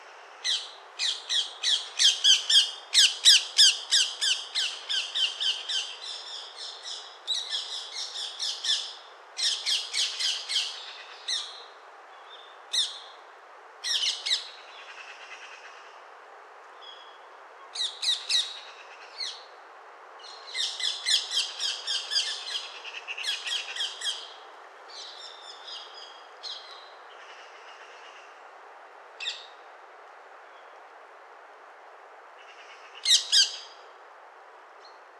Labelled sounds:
Rose-ringed Parakeet (Psittacula krameri)
- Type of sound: alarm call, call, flight call
- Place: Arrondissement du Havre (near Le Havre), Seine-Maritime, Normandie, France
- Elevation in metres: 30
- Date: 2023-12-14 16:17